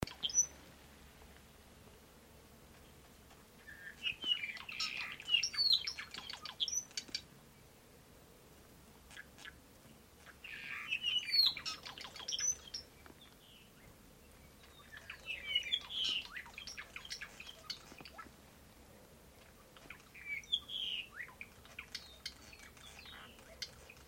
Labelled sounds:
Apapane (Himatione sanguinea)
- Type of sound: song
- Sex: male
- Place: Alaka'i Swamp trail, Kaua'i, Hawaii, United States
- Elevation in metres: 1100
- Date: 2015-01-09 09:00
- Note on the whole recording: Two males singing about 10 feet from each other